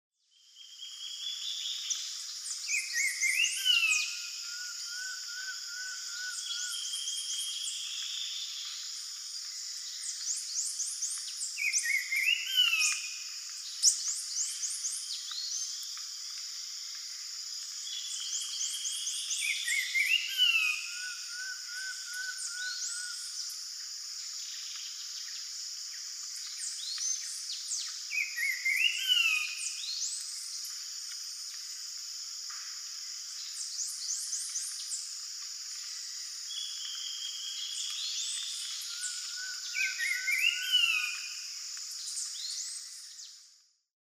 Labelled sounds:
Slate-colored Grosbeak (Saltator grossus)
- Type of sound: song
- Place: Montagne de Fer - Mana, French Guiana
- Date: 2010-05-02 07:44